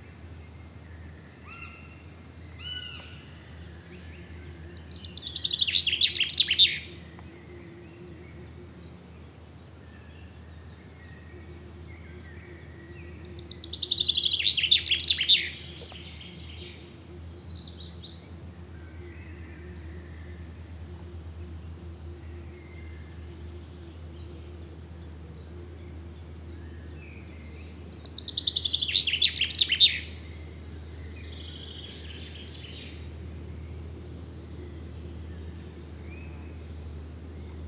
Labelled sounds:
Common Chaffinch (Fringilla coelebs)
- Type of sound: song